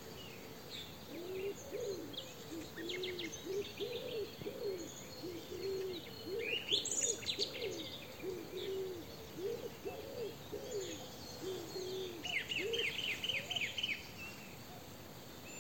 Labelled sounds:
Song Thrush (Turdus philomelos)
- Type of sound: song